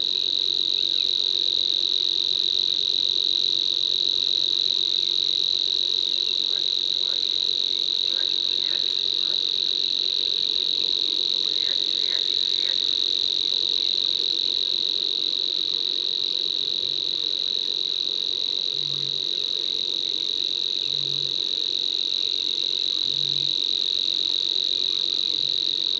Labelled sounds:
Savi's Warbler (Locustella luscinioides)
- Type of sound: song
- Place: Papes ezers, Latvia
- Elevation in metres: 0
- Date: 2006-06-25 00:32